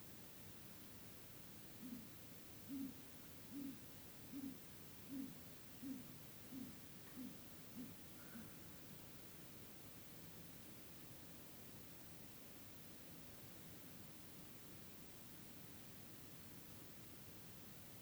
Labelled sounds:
Great Grey Owl (Strix nebulosa)
- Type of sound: song